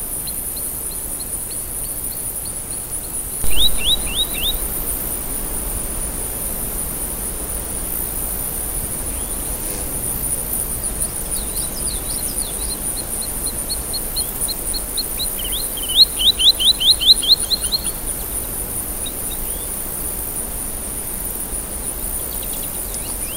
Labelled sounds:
Spotted Sandpiper (Actitis macularius)